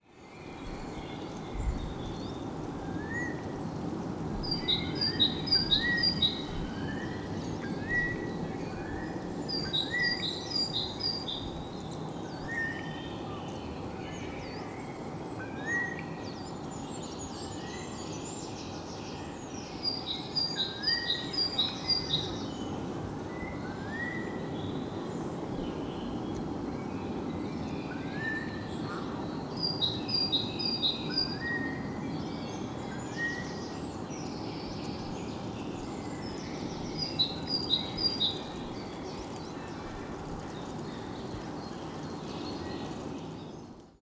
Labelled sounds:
Eurasian Jay (Garrulus glandarius)
- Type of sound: call, imitation, song
- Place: Hill Rise (near Leziate), Norfolk, England, United Kingdom
- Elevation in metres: 20
- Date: 2023-04-14 09:30
- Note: Whistled curlew type call from two individuals in a courting group